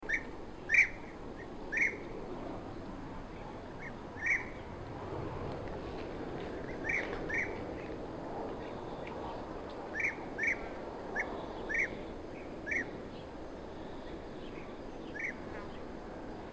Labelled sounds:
European Bee-eater (Merops apiaster)
- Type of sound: call
- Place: Delta del Llobregat, Barcelona, Spain
- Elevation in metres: 0
- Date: 2018-08-12 08:30